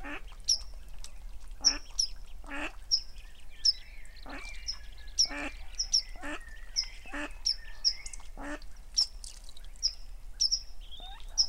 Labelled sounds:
Meadow Pipit (Anthus pratensis)
- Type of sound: alarm call